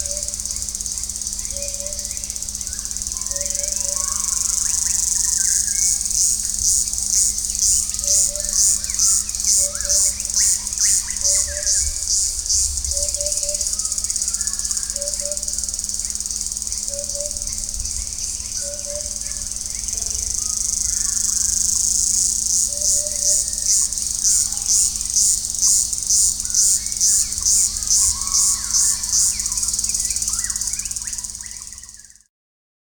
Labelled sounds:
Eurasian Hoopoe (Upupa epops)
- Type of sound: song